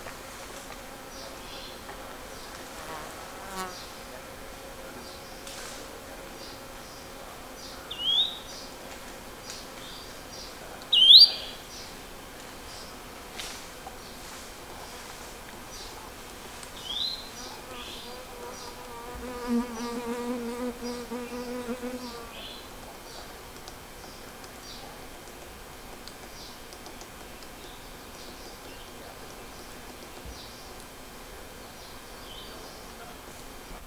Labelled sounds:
Akiapolaau (Hemignathus wilsoni)